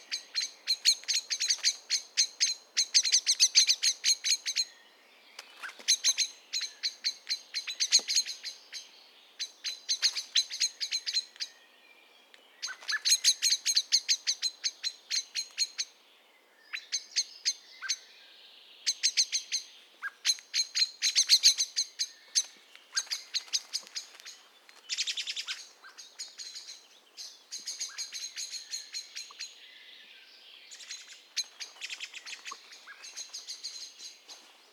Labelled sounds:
Common Blackbird (Turdus merula)
- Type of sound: alarm call
- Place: Säterdalen, Sweden
- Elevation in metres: 150
- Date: 2014-05-29 07:01